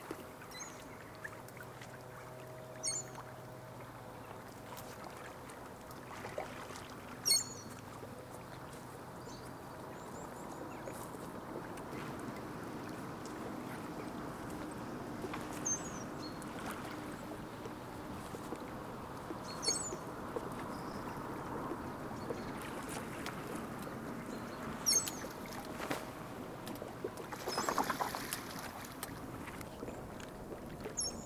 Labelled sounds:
Ring-billed Gull (Larus delawarensis)
- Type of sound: call, flight call
- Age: juvenile
- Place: Anse de Kerhuon (near Le Relecq-Kerhuon), Finistère, Bretagne, France
- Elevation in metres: 0
- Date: 2023-01-30 14:30
- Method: in the hand